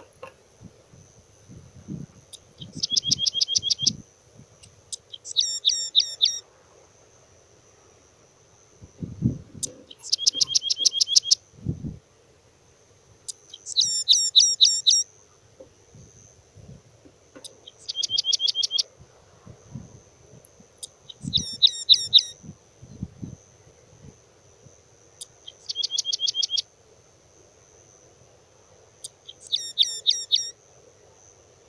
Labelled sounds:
Grass Wren (Cistothorus platensis)
- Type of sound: song